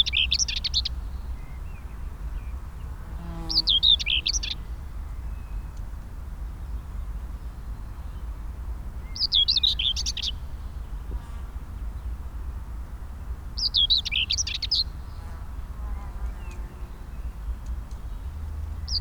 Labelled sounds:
Common Whitethroat (Curruca communis)
- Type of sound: song